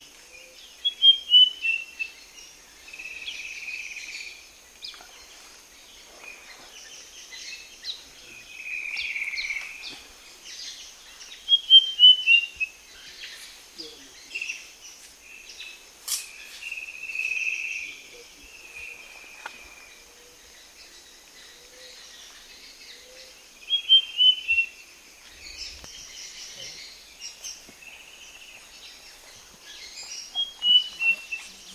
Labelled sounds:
Northern Fantail (Rhipidura rufiventris)
- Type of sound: song
- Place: Damar Island, Southwest Maluku, Indonesia
- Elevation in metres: 320
- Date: 2014-10-16 09:00